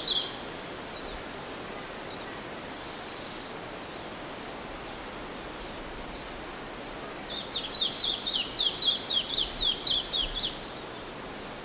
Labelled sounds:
Southern Yellow White-eye (Zosterops anderssoni)
- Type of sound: song